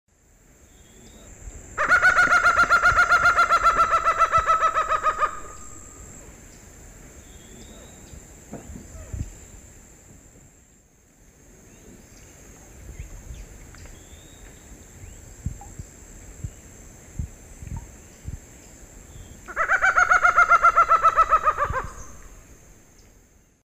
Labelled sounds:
Laughing Falcon (Herpetotheres cachinnans)
- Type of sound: alarm call, alarm call ('laugh')
- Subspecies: cachinnans
- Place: Sucumbíos: Imuyacocha (Lagartococha), Ecuador
- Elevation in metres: 190